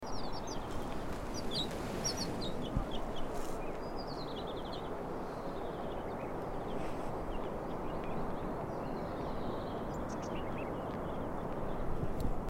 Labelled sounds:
Altai Accentor (Prunella himalayana)
- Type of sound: flight call
- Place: Mandal, Chamoli, Uttarakhand, India
- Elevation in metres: 1500
- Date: 2015-04-21 15:00